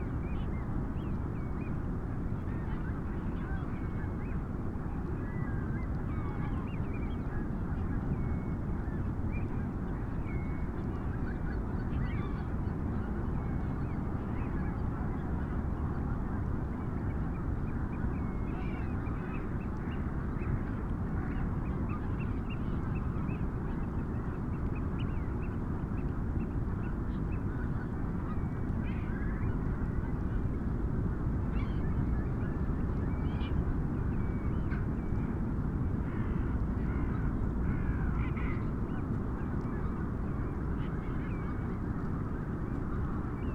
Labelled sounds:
Pink-footed Goose (Anser brachyrhynchus)